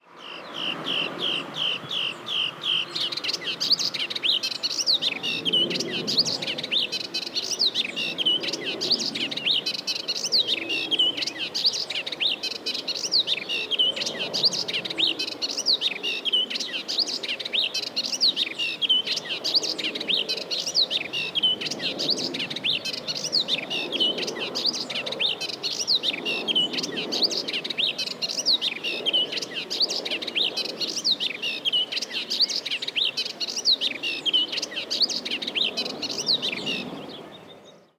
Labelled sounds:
Melodious Warbler (Hippolais polyglotta)
- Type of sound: song
- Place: Soral, Genève, Genève, Switzerland
- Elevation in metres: 440
- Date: 2019-06-25 11:44